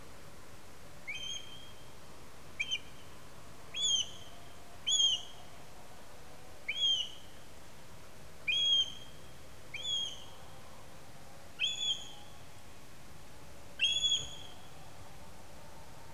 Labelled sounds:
Eurasian Stone-curlew (Burhinus oedicnemus)
- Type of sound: call, flight call, nocturnal flight call
- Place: Arrondissement de la Rochelle (near Saint-Xandre), Charente-Maritime, Nouvelle-Aquitaine, France
- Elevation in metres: 20
- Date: 2022-07-08 05:13